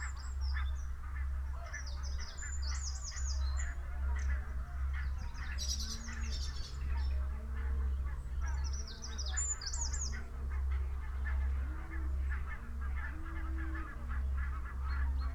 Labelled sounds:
Barnacle Goose (Branta leucopsis)